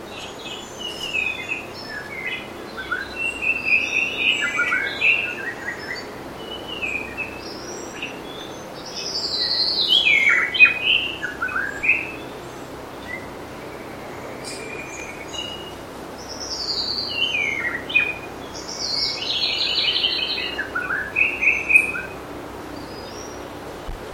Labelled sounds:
White-vented Shama (Copsychus niger)
- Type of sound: call, song
- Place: Sabang, Palawan, Philippines
- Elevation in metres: 110
- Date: 2015-01-29 07:30